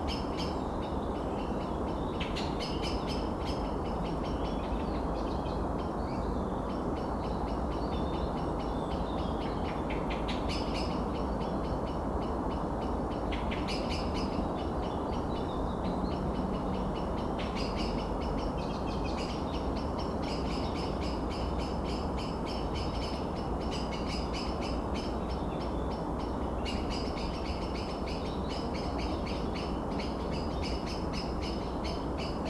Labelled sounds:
Common Blackbird (Turdus merula)
- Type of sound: song